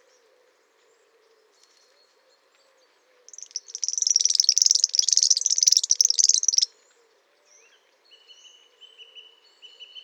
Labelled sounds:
Common Grasshopper Warbler (Locustella naevia)
- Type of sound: subsong